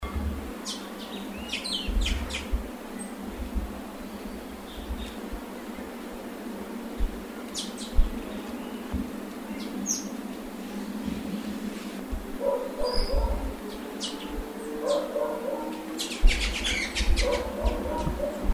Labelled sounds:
Sayaca Tanager (Thraupis sayaca)
- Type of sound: call
- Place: Interlagos, São Paulo, Brazil
- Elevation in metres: 800
- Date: 2011-01-23 10:00